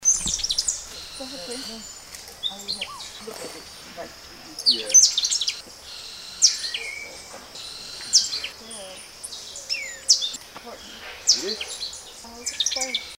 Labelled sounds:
White-vented Euphonia (Euphonia minuta)
- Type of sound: song
- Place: Rancho Naturalista, Costa Rica
- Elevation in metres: 950
- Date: 2014-01-09 09:00